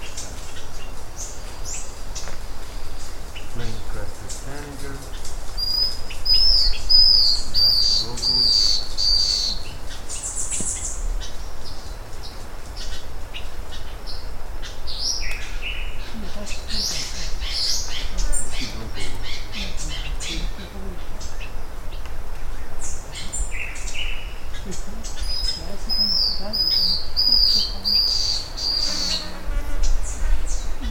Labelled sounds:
Scaled Antbird (Drymophila squamata)
- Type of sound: song